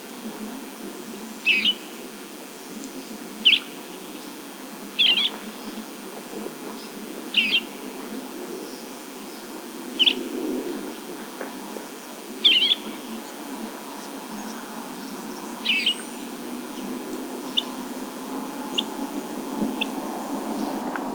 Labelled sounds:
Purple Finch (Haemorhous purpureus)
- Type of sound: call
- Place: Montana de Oro State Park, CA, United States
- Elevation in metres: 20
- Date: 2014-12-20 09:00